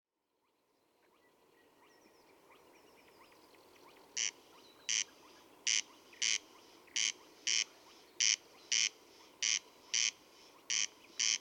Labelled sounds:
Corn Crake (Crex crex)
- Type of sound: song
- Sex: male
- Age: adult
- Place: Angarnsjöängen, Vallentuna Municipality, Stockholms län, Sweden
- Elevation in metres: 10
- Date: 2022-05-20 00:30
- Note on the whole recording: Male displaying at night on breeding territory